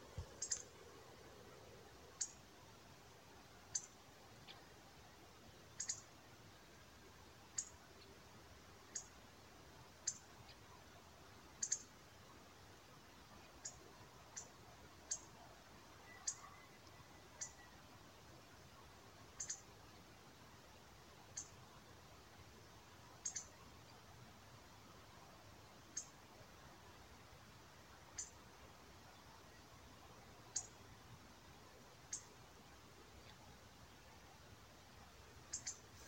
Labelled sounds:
Hawfinch (Coccothraustes coccothraustes)
- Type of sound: call
- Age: adult
- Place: Kupina, Općina Oprisavci, Brodsko-posavska županija, Croatia
- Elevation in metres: 80
- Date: 2021-11-28 11:00
- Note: calling from low bushes